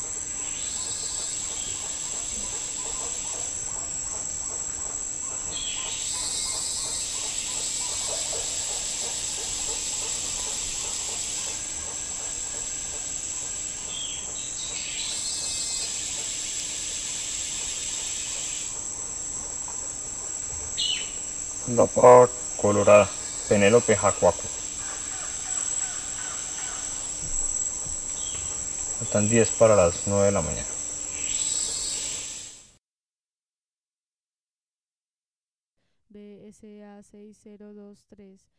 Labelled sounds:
Spix's Guan (Penelope jacquacu)